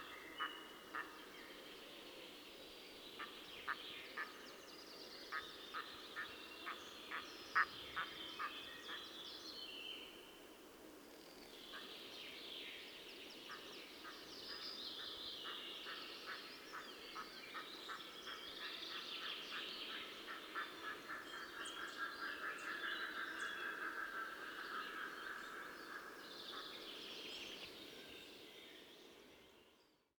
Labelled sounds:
Red-throated Loon (Gavia stellata)
- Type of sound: flight call